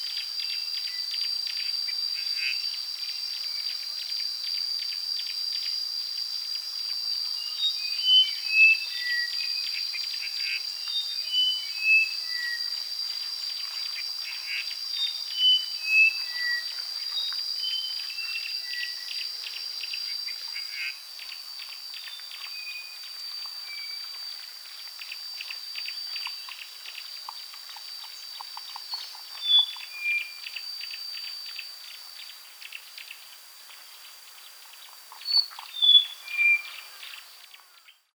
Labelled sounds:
Brown-throated Wattle-eye (Platysteira cyanea)